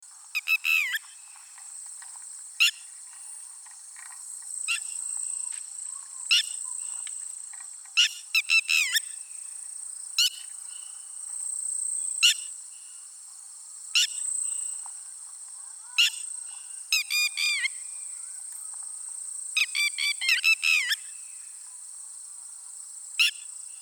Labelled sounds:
Red-wattled Lapwing (Vanellus indicus)
- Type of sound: call, song
- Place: Aldona, North Goa, Goa, India
- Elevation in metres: 0
- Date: 2012-11-26 18:40